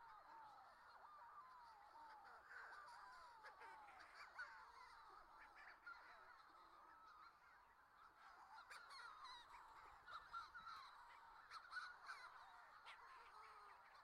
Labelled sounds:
Manx Shearwater (Puffinus puffinus)